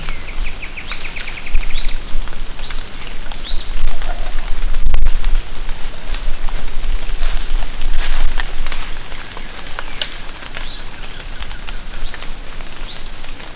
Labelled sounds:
Orange-eyed Flatbill (Tolmomyias traylori)
- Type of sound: call, song
- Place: Reserva Playa Guio, San José de Guaviare, Departamento de Guaviare, Colombia
- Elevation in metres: 190
- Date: 2013-02-16 09:00
- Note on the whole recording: Un individuo cantando entre el sotobosque y subdosel en bosque secundario, evidenciamos que estaba con un nido activo, llevando alimento